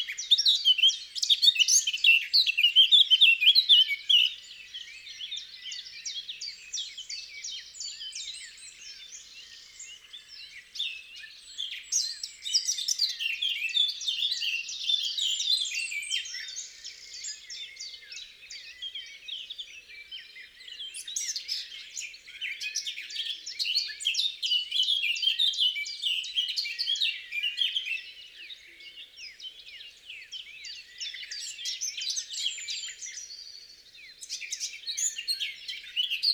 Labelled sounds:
Eurasian Blackcap (Sylvia atricapilla)
- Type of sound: song